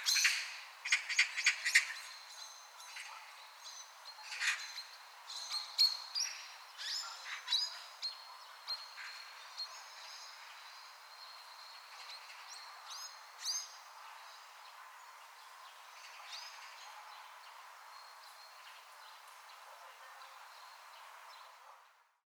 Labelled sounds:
Oriental Magpie (Pica serica)
- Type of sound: call